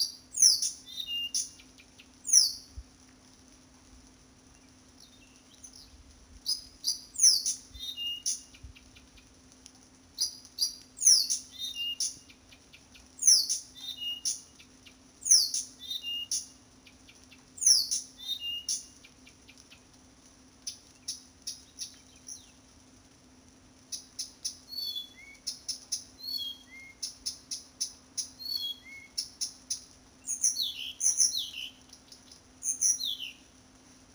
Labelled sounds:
Blyth's Reed Warbler (Acrocephalus dumetorum)
- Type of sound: song